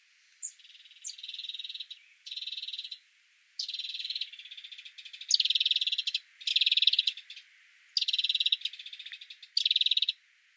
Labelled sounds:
Mountain Wren (Troglodytes solstitialis)
- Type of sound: call
- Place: Zamora-Chinchipe: Tapichalaca reserve, Ecuador
- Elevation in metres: 2500
- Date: 2015-07-18 09:30